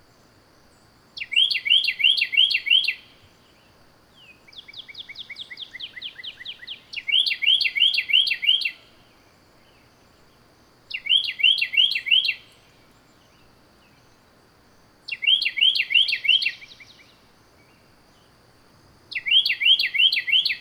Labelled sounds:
Carolina Wren (Thryothorus ludovicianus)